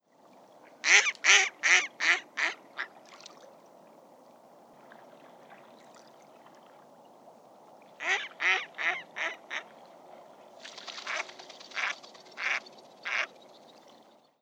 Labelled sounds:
Mallard (Anas platyrhynchos)
- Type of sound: call, flight call
- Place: Lillskärsudden, Västerbottens län, Sweden
- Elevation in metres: 0
- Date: 2019-09-18 16:00